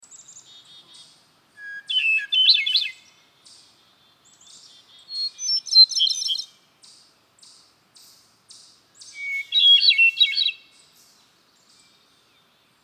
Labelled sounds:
Hermit Thrush (Catharus guttatus)
- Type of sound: song
- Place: Lancy Brook Wetlands Brookline / Mason, Hillsborough County, New Hampshire, United States
- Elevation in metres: 110
- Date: 2020-06-20 10:00